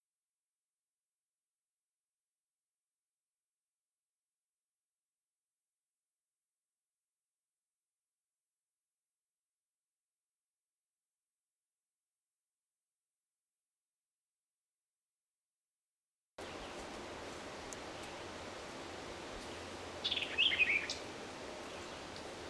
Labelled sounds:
White-eyed Vireo (Vireo griseus)
- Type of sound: song
- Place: Belleplain State Forest, NJ, United States
- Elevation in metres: 10
- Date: 2012-05-17 07:00
- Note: deciduous forest